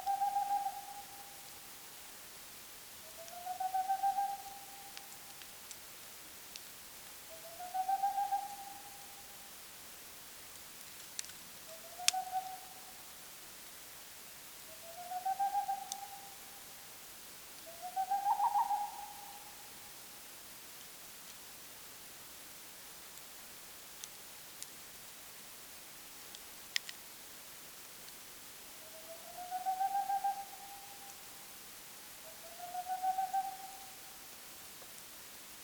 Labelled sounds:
Boreal Owl (Aegolius funereus)
- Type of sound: song